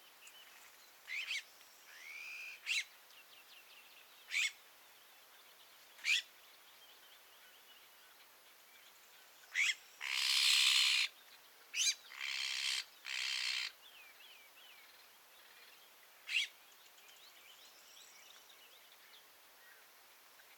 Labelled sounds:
Iberian Magpie (Cyanopica cooki)